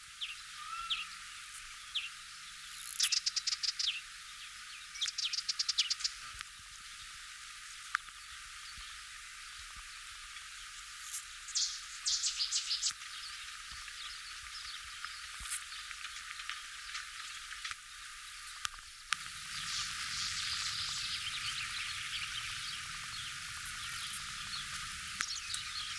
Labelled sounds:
Obese Bright Bush-cricket (Poecilimon obesus)
- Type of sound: calling song
- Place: Aitolia-Akarna., Makrinou suedoestl. Agrinion, Greece
- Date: 1980-06-10